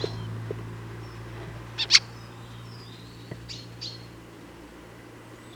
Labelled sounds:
Ring Ouzel (Turdus torquatus)
- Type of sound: "ouiik", flight call
- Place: Ouessant, Finistère, Bretagne, France
- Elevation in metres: 30
- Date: 2017-11-01 09:00